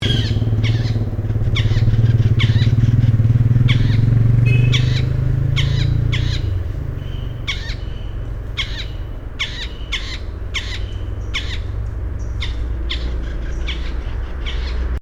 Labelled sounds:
Velasquez's Woodpecker (Melanerpes santacruzi)
- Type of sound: call
- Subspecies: canescens
- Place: Sandy Bay, Roatan, Bay Islands, Honduras
- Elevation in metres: 70
- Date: 2013-09-23 11:43
- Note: Several interacting on a deciduous tree. Physical contact, chasing, of what appeared to be a family group